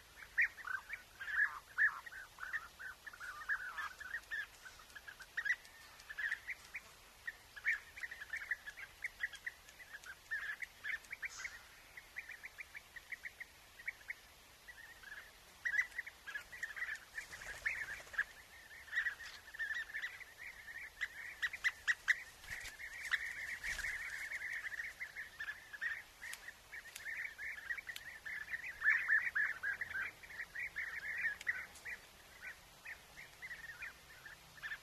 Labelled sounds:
European Bee-eater (Merops apiaster)